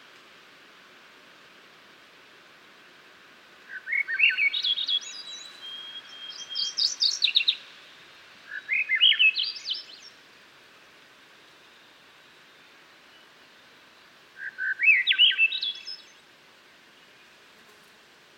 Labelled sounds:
Swainson's Thrush (Catharus ustulatus)
- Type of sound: song